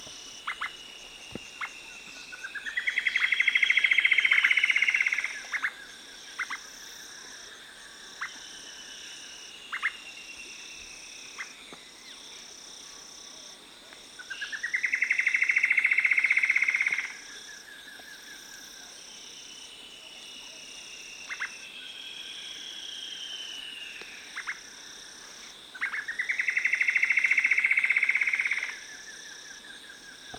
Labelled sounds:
Plumbeous Antbird (Myrmelastes hyperythrus)
- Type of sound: song
- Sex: male
- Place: Bolpebra (near Centro), Nicolas Suarez, Departamento de Pando, Bolivia
- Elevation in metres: 280
- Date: 2021-10-09 17:21
- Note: Selective logged area with a few large trees left, in principle the Brazil nut trees only